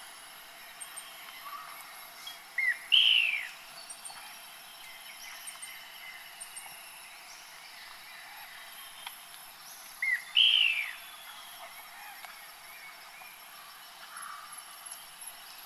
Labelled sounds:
Riparian Antbird (Cercomacroides fuscicauda)
- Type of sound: song